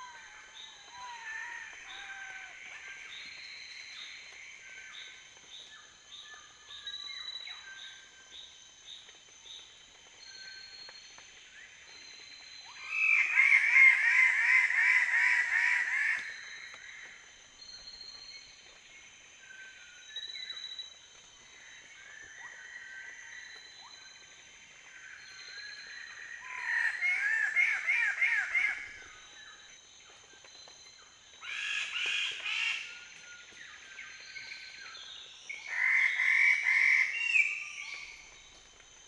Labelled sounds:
Standardwing (Semioptera wallacii)
- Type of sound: song